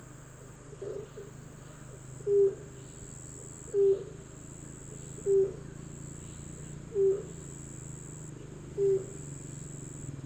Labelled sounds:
Malayan Night Heron (Gorsachius melanolophus)
- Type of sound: call
- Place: Meishan, Taiwan
- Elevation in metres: 850
- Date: 2021-03-18 16:30